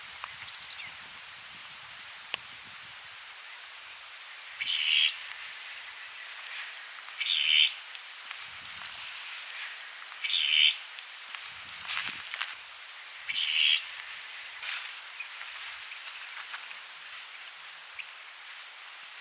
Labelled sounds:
Paperbark Flycatcher (Myiagra nana)
- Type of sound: call
- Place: Kakadu, West Arnhem Shire, Northern Territory, Australia
- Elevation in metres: 50
- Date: 2019-08-30 07:30
- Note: Several calls from single individual